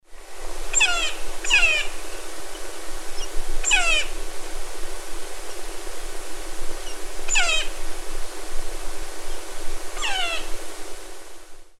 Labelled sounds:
Magellanic Woodpecker (Campephilus magellanicus)
- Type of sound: song
- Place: Paso Icalma, Alumine, Neuquen, Argentina
- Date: 2005-01-21